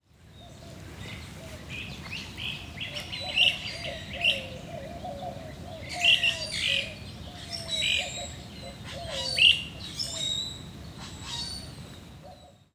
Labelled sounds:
Great Crested Flycatcher (Myiarchus crinitus)
- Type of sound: call
- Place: Sabine Woods, Texas, United States
- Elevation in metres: 0
- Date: 2023-05-03 08:18